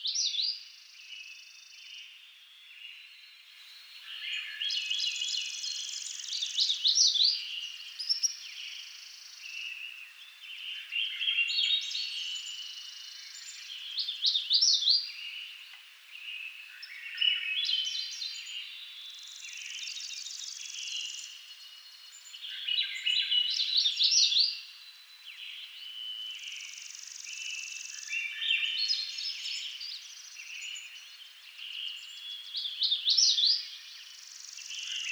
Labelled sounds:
Magnolia Warbler (Setophaga magnolia)
- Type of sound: song